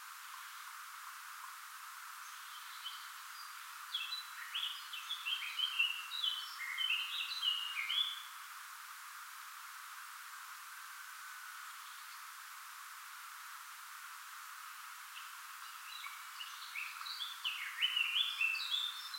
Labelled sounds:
Eurasian Blackcap (Sylvia atricapilla)
- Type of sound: song